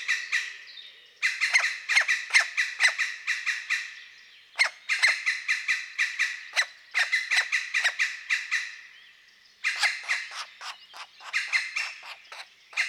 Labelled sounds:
European Green Woodpecker (Picus viridis)